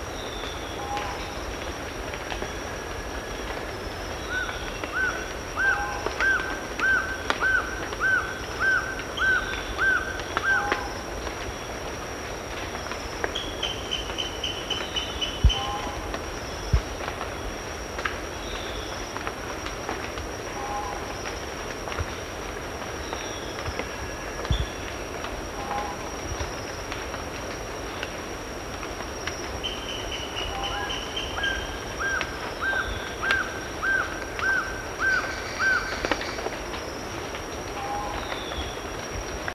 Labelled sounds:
Black-throated Trogon (Trogon rufus)